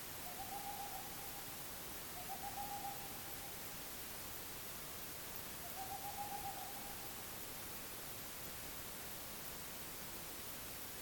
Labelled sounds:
Boreal Owl (Aegolius funereus)